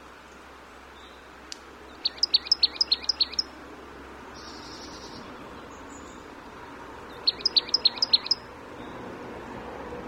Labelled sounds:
Marsh Tit (Poecile palustris)
- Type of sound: song